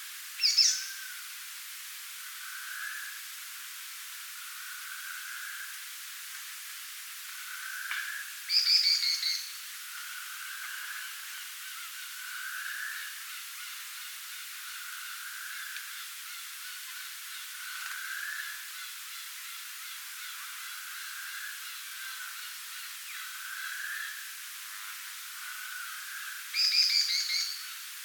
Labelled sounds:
Red-capped Forest Warbler (Artisornis metopias)
- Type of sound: call
- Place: Dibililo camp, Mafwemiro forest, Mpwapwa, Dodoma Region, Tanzania
- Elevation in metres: 1972
- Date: 2019-06-03 17:51